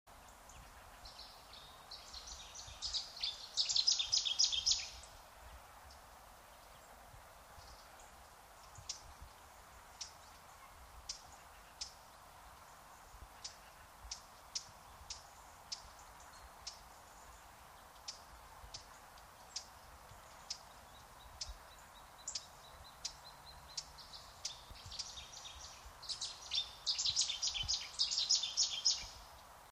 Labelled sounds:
Cetti's Warbler (Cettia cetti)
- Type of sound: song
- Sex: male
- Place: parque del alamillo, sevilla, andalucía, Spain
- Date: 2015-11-22
- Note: Dos machos cantando respondiéndose uno a otro. En este parque se ha utilizado principalmente vegetación autóptona y además hay más macizos de matorral de lo acostumbrado en este tipo de lugares. También hay dos lagunas que se han hecho aprovechando el cercano río Guadalquivir. Por todo ésto y por su cercanía fluvial es un lugar con una alta diversidad ornítica